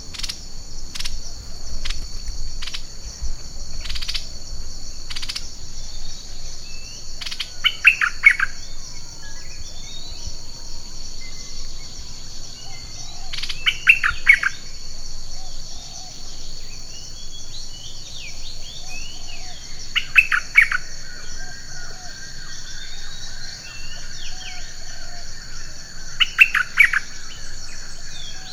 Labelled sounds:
Stripe-throated Bulbul (Pycnonotus finlaysoni)
- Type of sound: call, song
- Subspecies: eous
- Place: Seima Biodiversity Conservation Area - trails behind HQ, Cambodia
- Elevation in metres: 140
- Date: 2012-04-21 07:00
- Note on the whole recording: edge of the forest. seen well